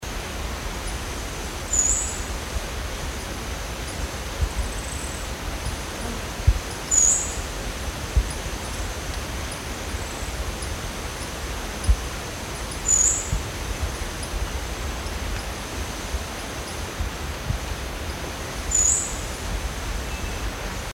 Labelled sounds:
Mottled Flowerpecker (Dicaeum tristrami)
- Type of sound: call
- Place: mid Baranaigasi Ridge, Makira, Solomon Islands
- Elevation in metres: 550
- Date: 2006-12-04 12:00
- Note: Id? Not seen. Tape ref. A 214-218